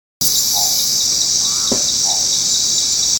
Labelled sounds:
Rufous Nightjar (Antrostomus rufus)
- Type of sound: call
- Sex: male
- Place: Mine Espérance, site de Sud-Beïman, French Guiana
- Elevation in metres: 50
- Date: 2023-04-06 22:00
- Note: A first for French Guiana